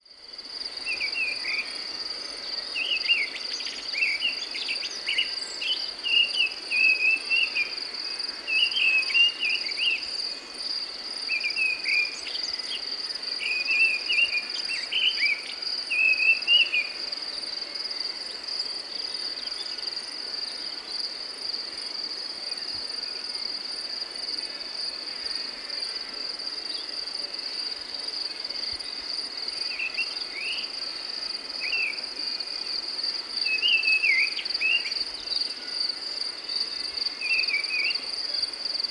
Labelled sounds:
Mistle Thrush (Turdus viscivorus)
- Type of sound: song
- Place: Trizac, Cantal, Auvergne-Rhône-Alpes, France
- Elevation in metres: 1200
- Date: 2017-05-22 20:15